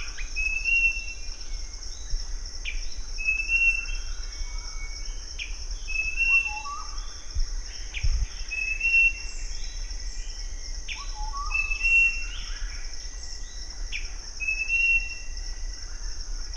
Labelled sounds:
Blackcap Illadopsis (Illadopsis cleaveri)